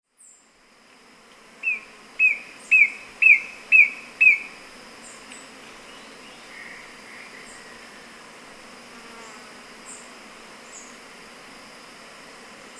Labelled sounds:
Narrow-billed Antwren (Formicivora iheringi)
- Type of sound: canto
- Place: Serra do Arrepio, Brazil
- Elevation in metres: 940
- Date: 2018-04-01 09:35